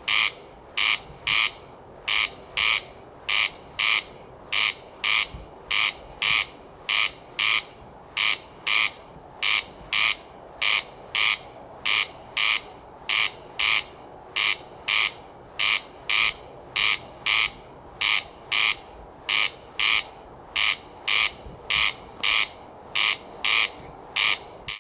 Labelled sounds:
Corn Crake (Crex crex)
- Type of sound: song